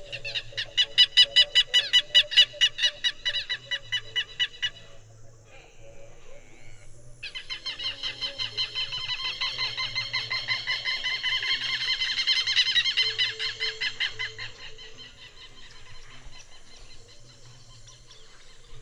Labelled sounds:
Southern Lapwing (Vanellus chilensis)
- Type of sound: call